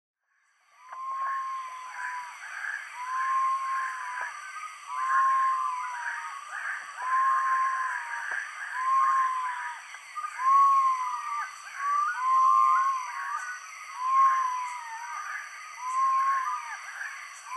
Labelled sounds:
Oriental Bay Owl (Phodilus badius)
- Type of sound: call
- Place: Lower Kinabatangan River, Sabah, Borneo, Malaysia
- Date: 2017-02-13 19:00